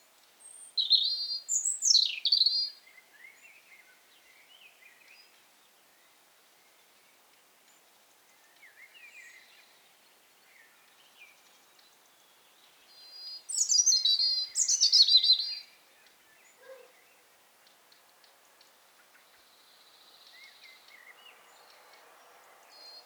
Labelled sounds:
European Robin (Erithacus rubecula)
- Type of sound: song